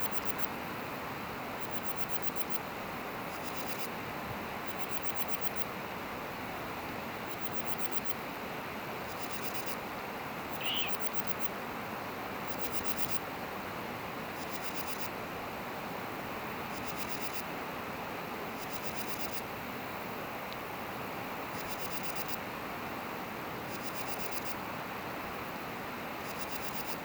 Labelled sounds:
Dunlin (Calidris alpina)